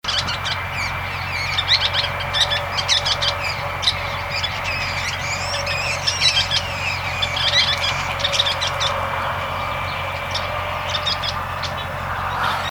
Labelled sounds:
Western Kingbird (Tyrannus verticalis)
- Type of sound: begging call, call, adult calls
- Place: Valmy, Humboldt County, Nevada, United States
- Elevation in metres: 1400
- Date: 2018-07-06 12:30